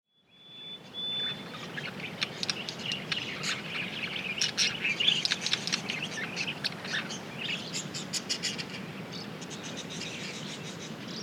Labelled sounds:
Budgerigar (Melopsittacus undulatus)
- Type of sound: song
- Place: Mount Wood Homestead area, Sturt NP, New South Wales, Australia
- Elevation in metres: 130
- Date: 2020-08-31 09:30
- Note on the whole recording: Soft chattering